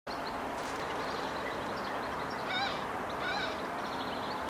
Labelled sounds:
Eurasian Collared Dove (Streptopelia decaocto)
- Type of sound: flight call
- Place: parque del alamillo, sevilla, andalucía, Spain
- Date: 2015-05-10
- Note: Un gran parque periurbano en el que la práctica totalidad de la vegetación es autóptona. También se aprovechó la corriente del río Guadalquivir para construir dos lagunas. Por su gran tamaño, diversidad vegetal y cercanía al cauce del río tiene una gran diversidad de especies